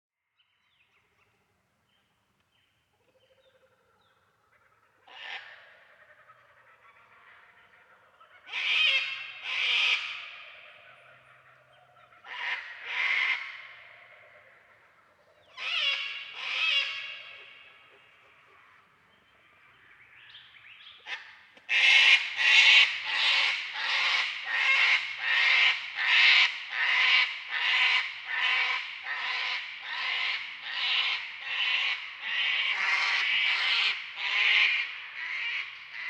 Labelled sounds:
Sulphur-crested Cockatoo (Cacatua galerita)
- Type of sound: call
- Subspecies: galerita
- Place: The Pilliga, New South Wales, Australia
- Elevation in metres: 320
- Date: 2020-06-28 09:30